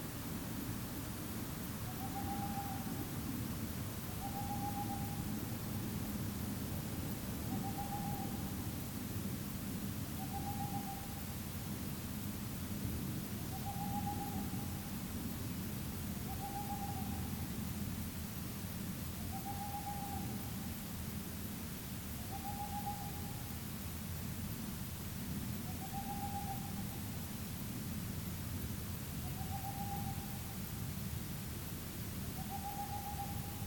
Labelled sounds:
Boreal Owl (Aegolius funereus)
- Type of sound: song